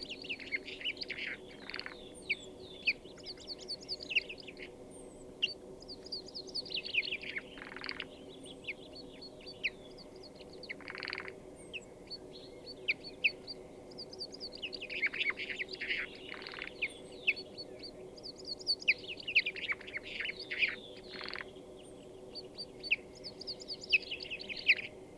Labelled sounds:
Common Chaffinch (Fringilla coelebs)
- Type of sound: song